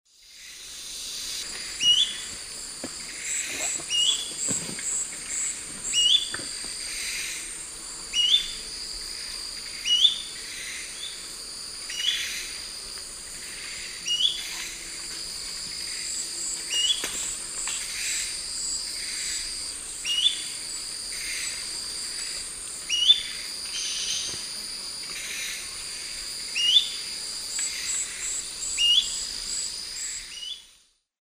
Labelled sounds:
Grey-crowned Flatbill (Tolmomyias poliocephalus)
- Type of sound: call
- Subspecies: poliocephalus
- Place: Orellana: 'Yuturi Lodge', s-bank Río Napo, Ecuador
- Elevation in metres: 220